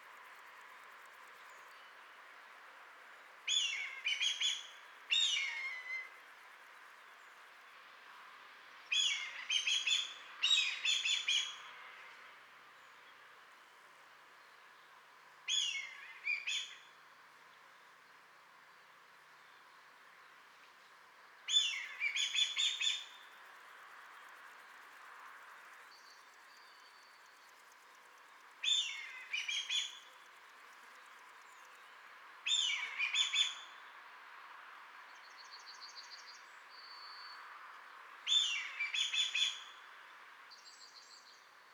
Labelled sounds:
Black Kite (Milvus migrans)